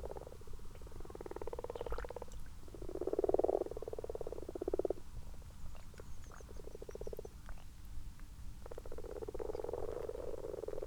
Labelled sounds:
Common Frog (Rana temporaria)
- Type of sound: advertisement call